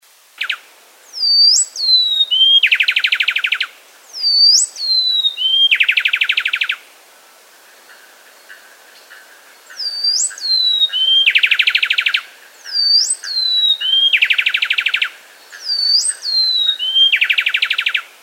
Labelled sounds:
Coraya Wren (Pheugopedius coraya)
- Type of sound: song
- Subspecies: ridgwayi
- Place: Venezuela La Escalera, Sierra de Lema, Bolívar, Venezuela
- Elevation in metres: 1330
- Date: 2002-05-10 11:00